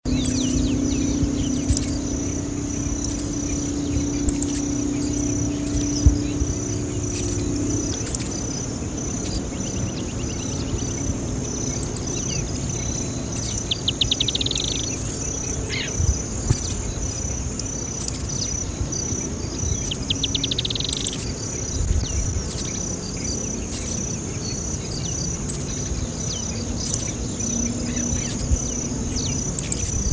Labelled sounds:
Black-masked Finch (Coryphaspiza melanotis)
- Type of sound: call
- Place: Tapira, Minas Gerais State, Brazil
- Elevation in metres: 1000
- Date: 2005-02-15 07:30